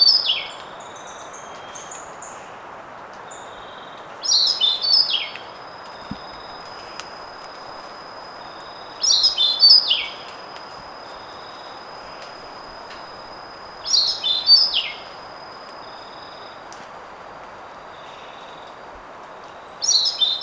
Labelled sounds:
Black-headed Nightingale-Thrush (Catharus mexicanus)
- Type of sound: song